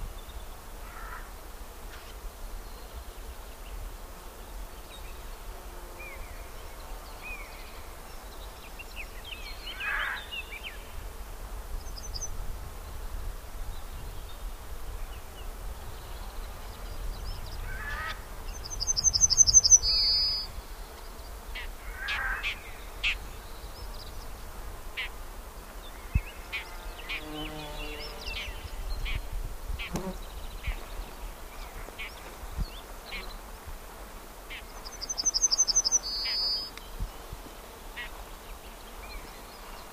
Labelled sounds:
Yellowhammer (Emberiza citrinella)
- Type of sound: song